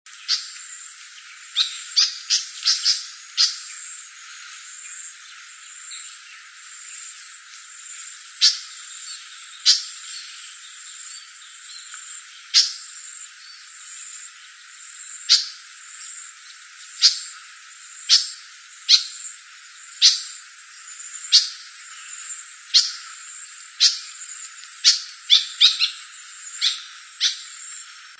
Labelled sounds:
Malaysian Pied Fantail (Rhipidura javanica)
- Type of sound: call
- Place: Tambon Ban Pao, Amphoe Mueang Lampang, Chang Wat Lampang, Thailand
- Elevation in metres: 280
- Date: 2017-07-15 16:30